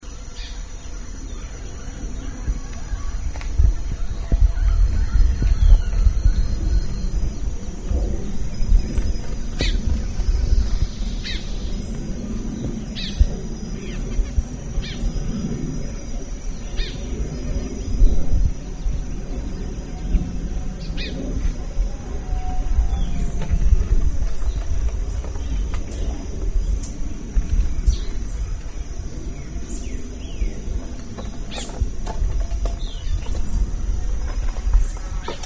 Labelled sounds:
Crimson-backed Tanager (Ramphocelus dimidiatus)
- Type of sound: song
- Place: Rio Claro, Doradal, Antioquia, Colombia
- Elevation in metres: 1500
- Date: 2009-07-04 09:00